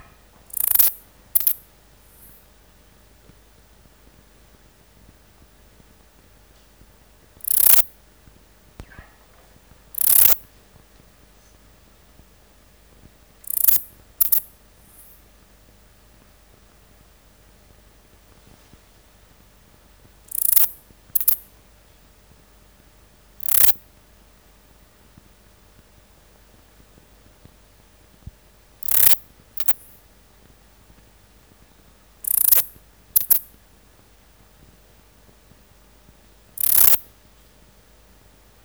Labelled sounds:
Asturian Saddle Bush-cricket (Lluciapomaresius asturiensis)
- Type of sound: calling song
- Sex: male
- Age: adult
- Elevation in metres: 1450
- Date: 1993-09-13
- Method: studio recording
- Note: Filename: uras9306_125.wav; light: position-detection lamp; tape no.: R93-3; freisitzend; Mikroentfernung 5 cm; im Hintergrund Antwort eines anderen U. asturiensis Maennnchens (CH3119)